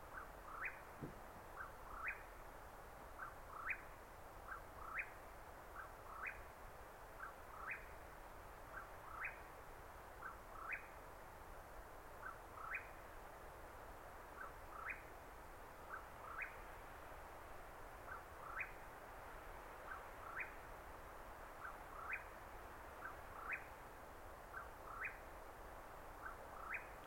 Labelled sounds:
Mexican Whip-poor-will (Antrostomus arizonae)
- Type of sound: call